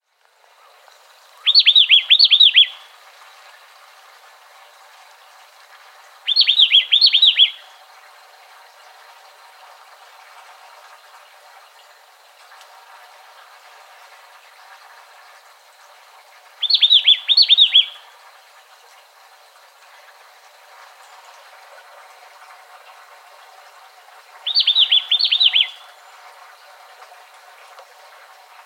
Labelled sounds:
Chin Hills Wren-Babbler (Spelaeornis oatesi)
- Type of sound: song
- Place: Mount Victoria, Myanmar
- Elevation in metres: 1800
- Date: 2013-04-16 17:30